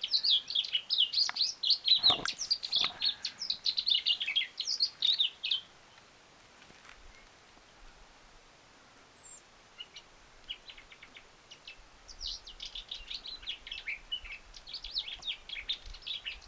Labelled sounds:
Orange River White-eye (Zosterops pallidus)